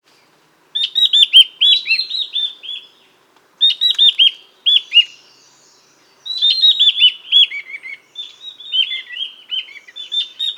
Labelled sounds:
Mountain Wren-Babbler (Gypsophila crassa)
- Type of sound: song
- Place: Mount Kinabalu, Sabah, Borneo, Malaysia
- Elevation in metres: 3600
- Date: 2014-01-05 09:22